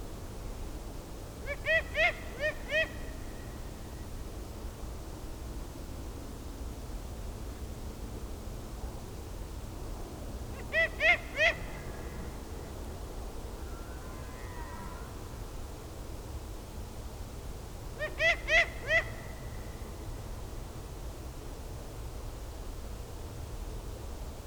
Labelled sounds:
Eurasian Eagle-Owl (Bubo bubo)
- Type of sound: alarm call